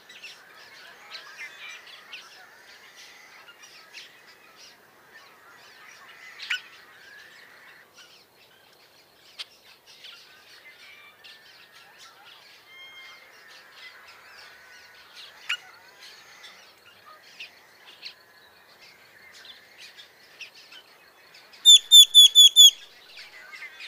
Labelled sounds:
Great-tailed Grackle (Quiscalus mexicanus)